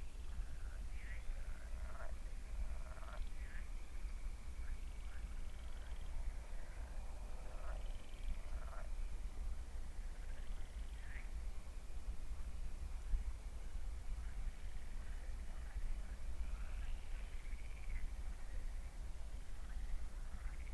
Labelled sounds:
Baillon's Crake (Zapornia pusilla)